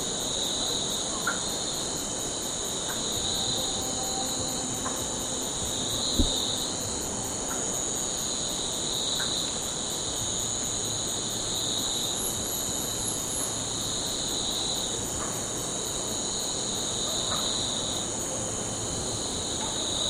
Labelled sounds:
Mottled Owl (Strix virgata)
- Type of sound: song